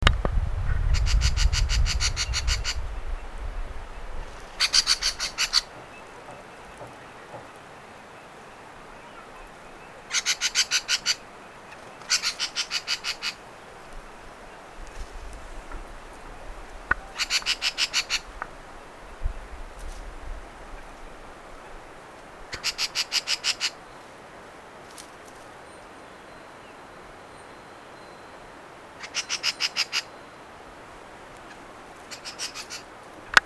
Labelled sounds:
Rusty-cheeked Scimitar Babbler (Erythrogenys erythrogenys)
- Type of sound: call
- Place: Near Pangot, Uttarakhand, India
- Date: 2011-01-26
- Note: Typical chattering calls